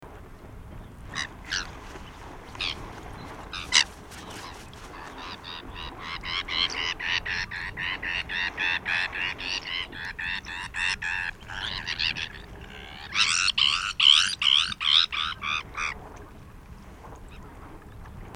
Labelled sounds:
Sabine's Gull (Xema sabini)
- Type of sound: call
- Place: Freshwater Lake, Barrow, North Slope Borough, Alaska, United States
- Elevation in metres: 10
- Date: 2014-06-15 20:00
- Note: natural vocalizations; various calls from the same birds as in XC185597. Almost all of these calls are from one of the birds, with the first few being given in flight, then longer calls given as it perched and one 'long call' at the end of the cut